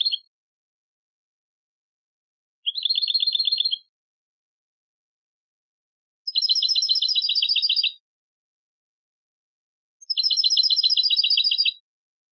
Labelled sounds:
European Goldfinch (Carduelis carduelis)
- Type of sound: song